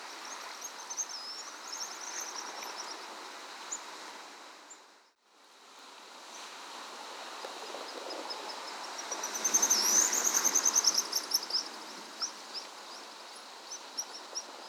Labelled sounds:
Pigeon Guillemot (Cepphus columba)